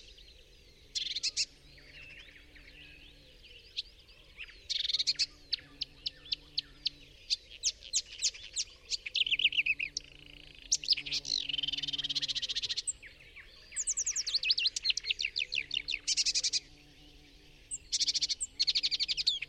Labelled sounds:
Marsh Warbler (Acrocephalus palustris)
- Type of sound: song